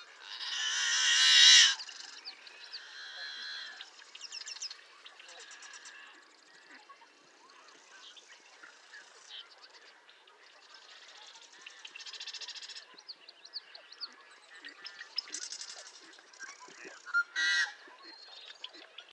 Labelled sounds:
Yellow-headed Blackbird (Xanthocephalus xanthocephalus)